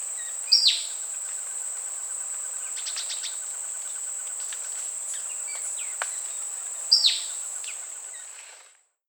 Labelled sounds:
Dot-winged Antwren (Microrhopias quixensis)
- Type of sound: call
- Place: Reserva Natural Palmarí, Rio Javarí, AM, Brazil
- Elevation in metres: 80
- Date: 2018-09-25 08:00